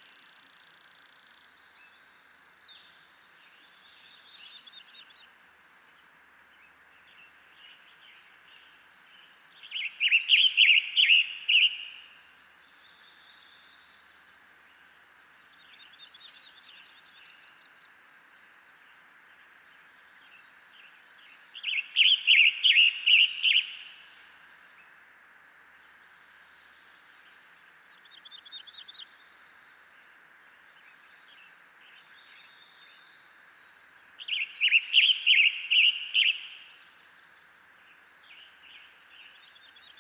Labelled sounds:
Western Tanager (Piranga ludoviciana)
- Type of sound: song